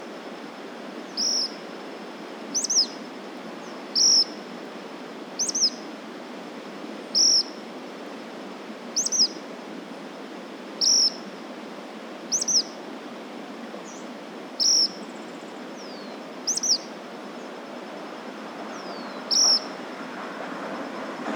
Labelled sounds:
Black Phoebe (Sayornis nigricans)
- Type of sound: song
- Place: Mindo (near San Carlos), Cantón San Miguel de Los Bancos, Pichincha, Ecuador
- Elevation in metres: 1300
- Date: 2023-01-09 08:55